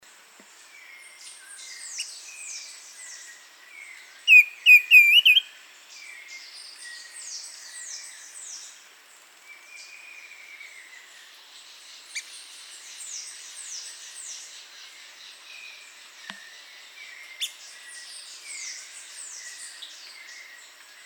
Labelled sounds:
Black-capped Becard (Pachyramphus marginatus)
- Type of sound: song
- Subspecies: marginatus
- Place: Paratí. Patrimônio, Brazil
- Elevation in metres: 50
- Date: 2003-11-10 05:00